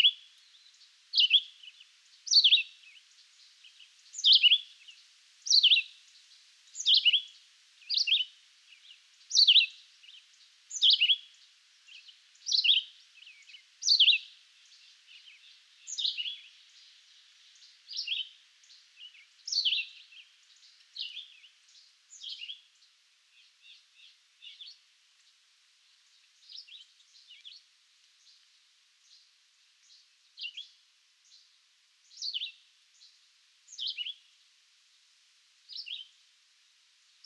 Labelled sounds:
Philadelphia Vireo (Vireo philadelphicus)
- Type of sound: song